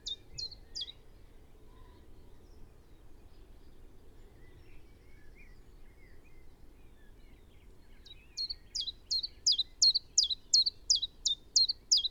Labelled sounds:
Common Chiffchaff (Phylloscopus collybita)
- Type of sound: song